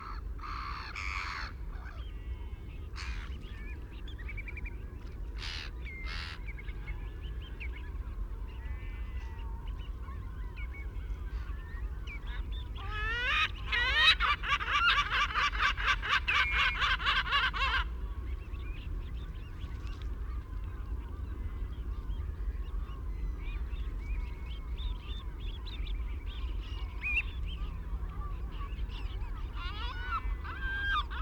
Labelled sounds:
Black-headed Gull (Chroicocephalus ridibundus)
- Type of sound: call
- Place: Suffolk Coastal District (near Gedgrave), Suffolk, England, United Kingdom
- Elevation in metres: 0
- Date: 2000-08-21 07:03
- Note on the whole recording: Black-headed gull calls soundscape ... not filtered ... parabolic ... recorded near to gull colony ... background noise